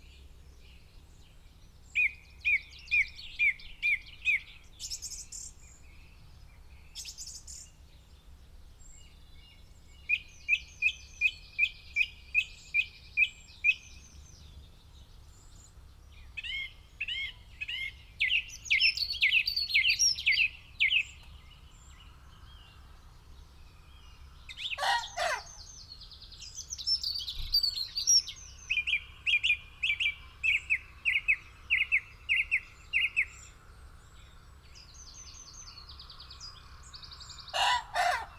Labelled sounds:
Song Thrush (Turdus philomelos)
- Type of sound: song